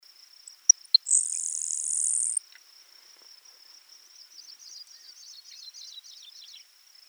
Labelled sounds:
Grasshopper Sparrow (Ammodramus savannarum)
- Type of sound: song
- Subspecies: perpallidus
- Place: Grasslands National Park of Canada (near Val Marie), Division No. 4, Saskatchewan, Canada
- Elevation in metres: 800
- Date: 2014-06-07 09:12
- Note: 7th recording of this individual